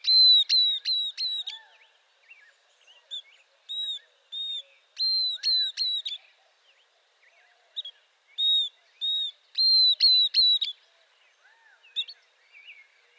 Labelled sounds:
Northern Beardless Tyrannulet (Camptostoma imberbe)
- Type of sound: dawn song